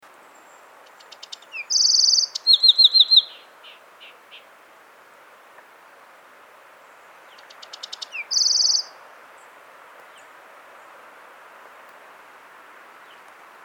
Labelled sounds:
Grass Wren (Cistothorus platensis)
- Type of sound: song
- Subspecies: aequatorialis
- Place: Lago Llaviucu, El Cajas NP, Azuay, Ecuador
- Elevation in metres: 3200
- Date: 2018-04-06